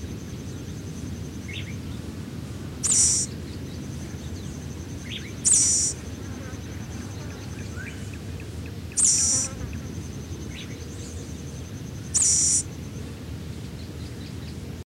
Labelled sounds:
Crimson-breasted Finch (Rhodospingus cruentus)
- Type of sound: song